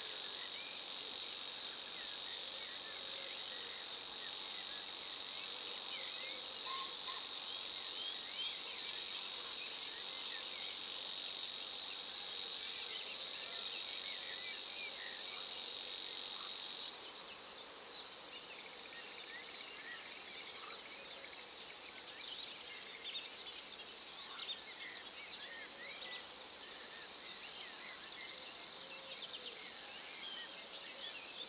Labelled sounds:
Savi's Warbler (Locustella luscinioides)